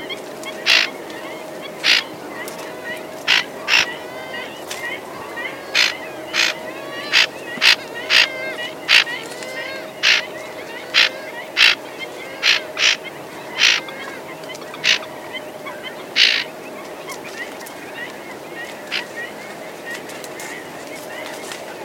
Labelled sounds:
Eurasian Reed Warbler (Acrocephalus scirpaceus)